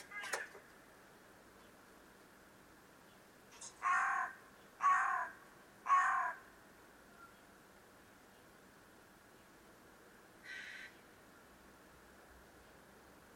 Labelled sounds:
Hooded Crow (Corvus cornix)
- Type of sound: call